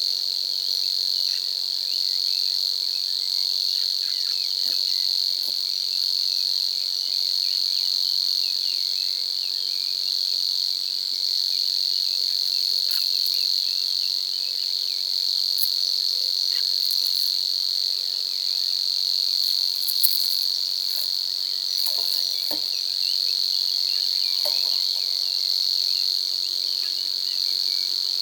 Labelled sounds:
Savi's Warbler (Locustella luscinioides)